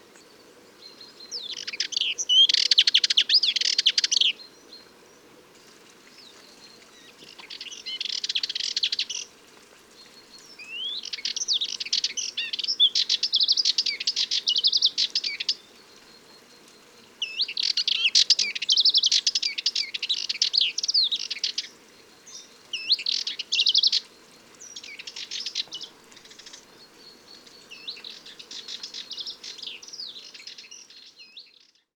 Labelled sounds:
Sardinian Warbler (Curruca melanocephala)
- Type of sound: song